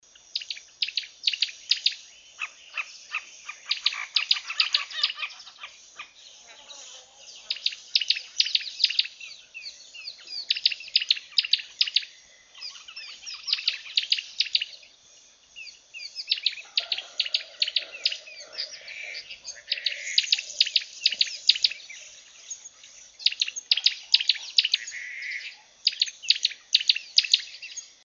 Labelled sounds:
Grey-backed Camaroptera (Camaroptera brevicaudata)
- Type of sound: call
- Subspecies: brevicaudata
- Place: South Luangwa National Park Wamilombe, Zambia
- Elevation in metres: 510
- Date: 2005-12-10 08:00